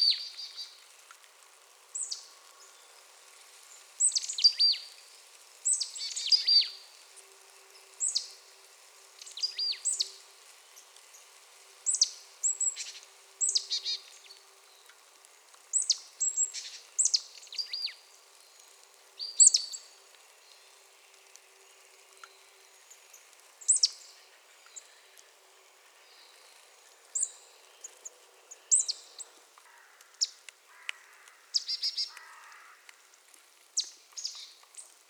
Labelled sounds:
Marsh Tit (Poecile palustris)